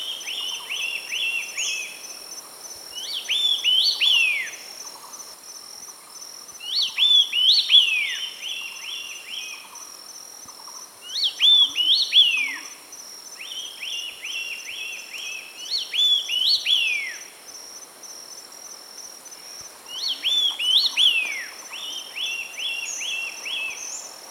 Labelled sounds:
Vietnamese Cutia (Cutia legalleni)
- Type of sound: song